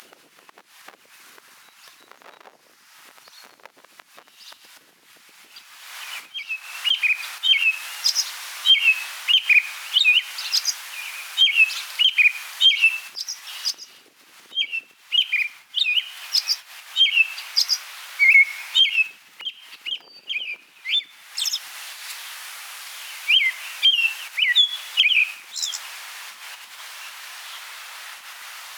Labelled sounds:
American Robin (Turdus migratorius)
- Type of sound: song
- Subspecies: migratorius
- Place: Cape Cod (near Barnstable), Barnstable County, Massachusetts, United States
- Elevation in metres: 0
- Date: 2019-06-16 17:00
- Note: A pair in "duet", taking turns while perched on fence in nearby woods